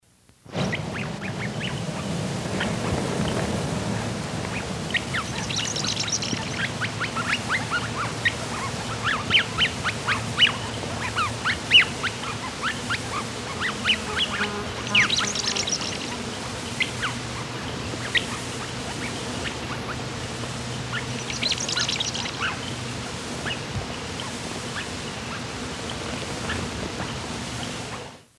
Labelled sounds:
White-tailed Shrike-Tyrant (Agriornis albicauda)
- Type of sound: twitter
- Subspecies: pollens
- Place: Loja: Cuenca-Loja road: south of Oña at turnoff to San Antonio de Cumbe, Ecuador
- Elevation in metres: 3000
- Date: 1996-02-24 10:00